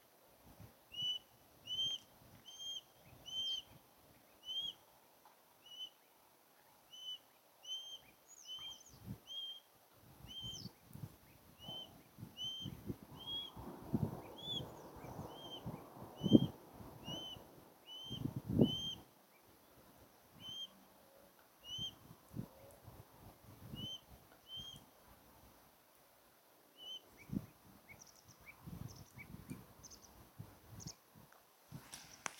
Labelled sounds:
Western Osprey (Pandion haliaetus)
- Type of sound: call